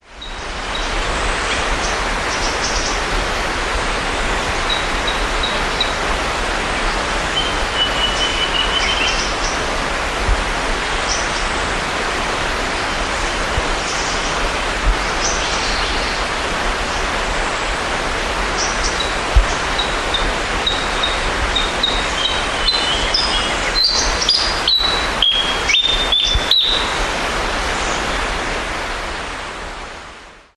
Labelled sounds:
Philippine Pied Fantail (Rhipidura nigritorquis)
- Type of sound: song
- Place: Bacolod, Negros Occidental, Western Visayas, Philippines
- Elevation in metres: 100
- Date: 2012-03-14 09:30
- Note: Note waterfall in the background